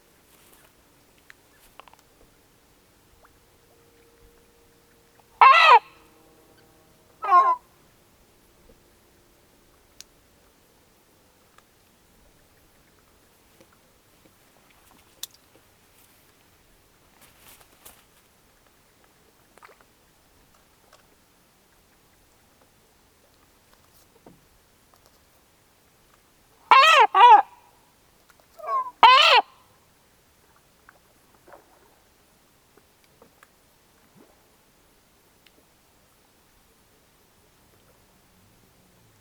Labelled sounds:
Caspian Gull (Larus cachinnans)